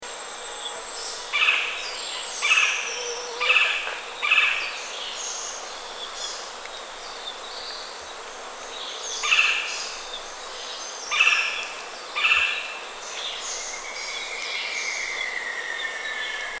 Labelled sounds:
Black-cheeked Woodpecker (Melanerpes pucherani)
- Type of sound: song
- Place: 4 km southwest of La Joya de Santa María, Oaxaca, Mexico
- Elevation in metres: 190
- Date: 2015-04-01 17:19